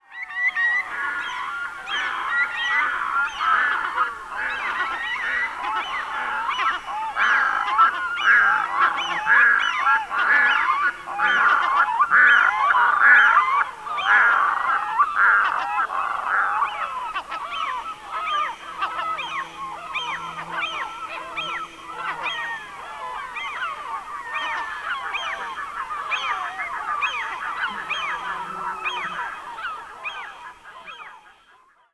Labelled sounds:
Red-throated Loon (Gavia stellata)
- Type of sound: call, song
- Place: Iso Tolkansuo, Utajärvi, Pohjois-Pohjanmaa, Finland
- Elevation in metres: 130
- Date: 2021-07-14 05:20
- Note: Song from nesting site